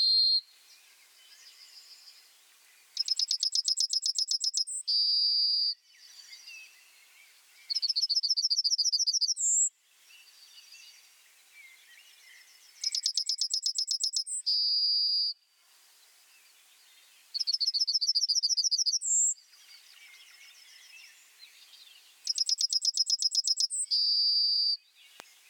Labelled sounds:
Yellowhammer (Emberiza citrinella)
- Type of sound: song